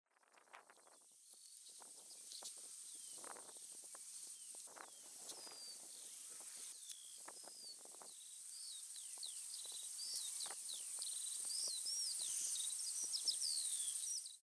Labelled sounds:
Eurasian Skylark (Alauda arvensis)
- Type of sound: song
- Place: Rotorua, Rotorua District, Bay Of Plenty, New Zealand
- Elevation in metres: 280
- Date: 2010-01-01 15:21